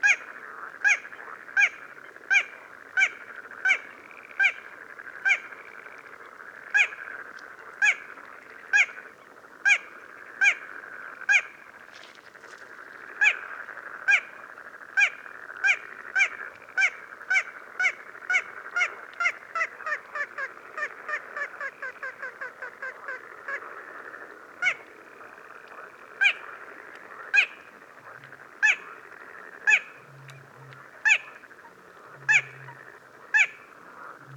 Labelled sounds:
Little Crake (Zapornia parva)
- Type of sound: song